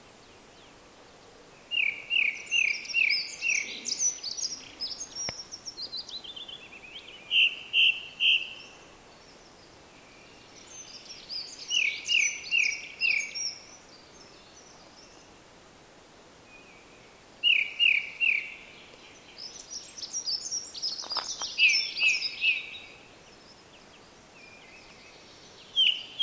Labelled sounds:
Ring Ouzel (Turdus torquatus)
- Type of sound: song
- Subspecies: alpestris
- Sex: male
- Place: Staré Město, Šumperk District, Olomouc Region, Czech Republic
- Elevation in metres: 1050
- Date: 2015-04-25 06:00